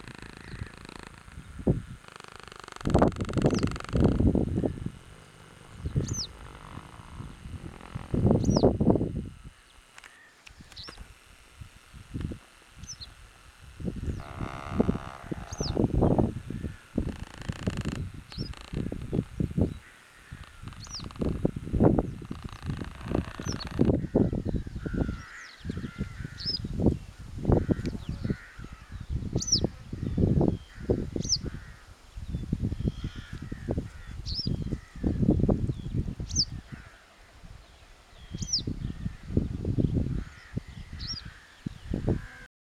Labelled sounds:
Western Yellow Wagtail (Motacilla flava)
- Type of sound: song